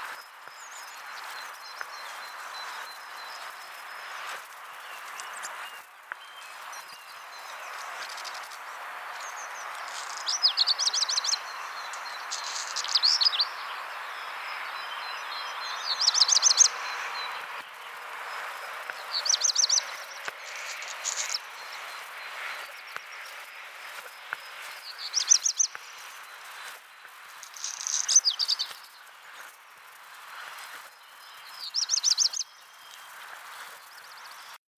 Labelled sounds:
Black Redstart (Phoenicurus ochruros)
- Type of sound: song